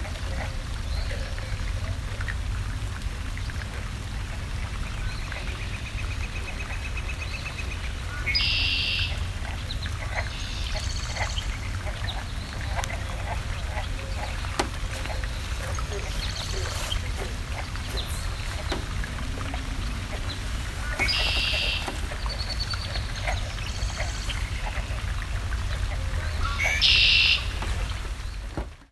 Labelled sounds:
Red-winged Blackbird (Agelaius phoeniceus)
- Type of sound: song